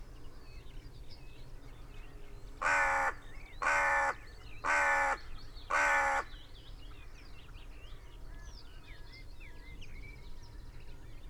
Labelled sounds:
Willow Warbler (Phylloscopus trochilus)
- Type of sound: song
- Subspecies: trochilus
- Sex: male
- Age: adult
- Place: Ryedale District (near Helperthorpe), North Yorkshire, England, United Kingdom
- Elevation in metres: 80
- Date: 0020-04-19 05:46
- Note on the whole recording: Willow warbler song ... xlr mics in SASS to Zoom H5 ... not filtered ... background noise ... SASS wedged in crook of tree ... taken from extended recording